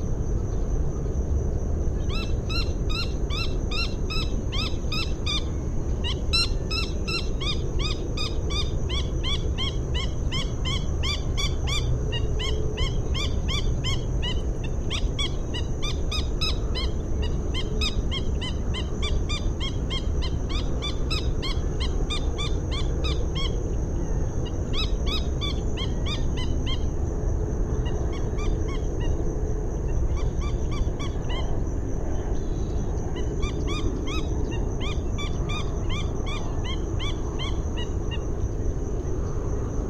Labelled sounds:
Sora (Porzana carolina)
- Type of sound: call
- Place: Minatitlan, refineria de SAnta Alejandrina, Veracruz, Mexico
- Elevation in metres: 40
- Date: 2015-12-07 10:00